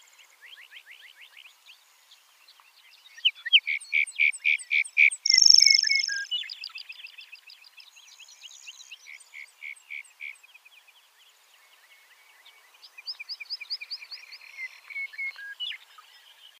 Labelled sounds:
Lark Bunting (Calamospiza melanocorys)